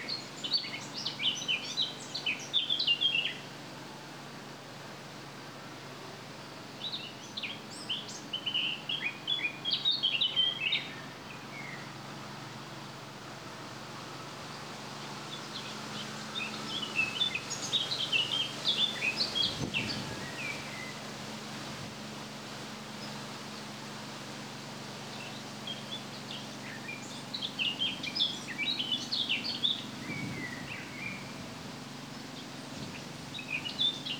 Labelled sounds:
Eurasian Blackcap (Sylvia atricapilla)
- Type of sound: song